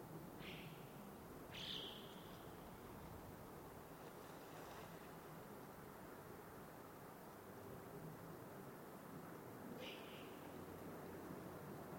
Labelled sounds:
Alpine Chough (Pyrrhocorax graculus)
- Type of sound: flight call